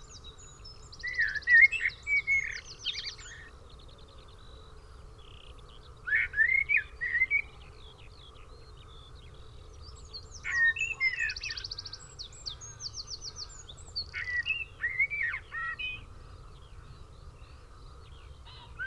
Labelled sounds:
Common Blackbird (Turdus merula)
- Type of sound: song